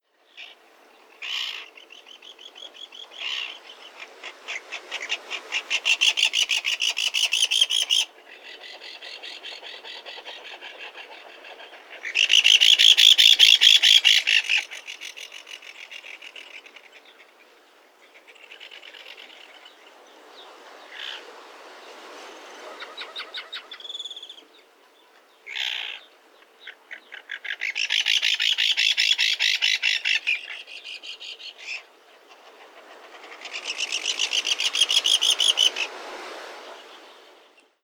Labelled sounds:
Least Auklet (Aethia pusilla)
- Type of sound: call
- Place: St. Paul Island, Alaska, United States
- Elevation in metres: 3
- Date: 2012-05-13 12:41
- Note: Gathering at nesting grounds in advance of nesting